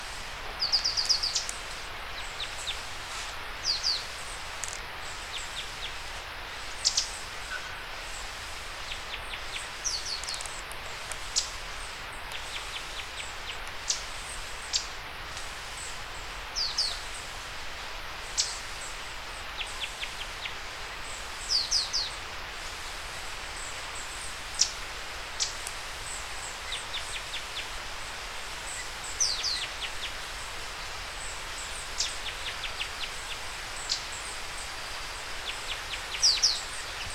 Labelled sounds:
Streak-capped Antwren (Terenura maculata)
- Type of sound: call
- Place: Ubatuba - Pica Pau area, Sao Paulo, Brazil
- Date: 2004-07-23 16:00
- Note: ID certainty 80%. (Archiv. tape 323 side B track 1 seq. A)